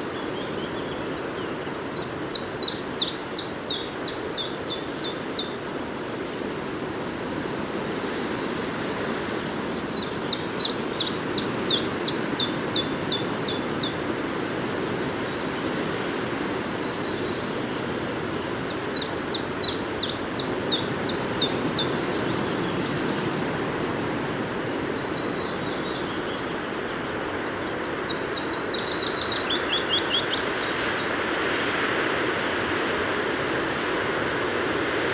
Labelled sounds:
Common Chiffchaff (Phylloscopus collybita)
- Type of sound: song